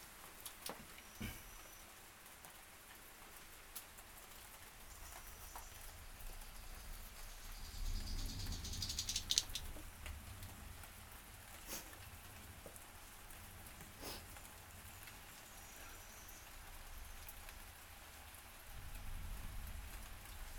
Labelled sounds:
Ameline Swiftlet (Aerodramus amelis)
- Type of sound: masl approx echo location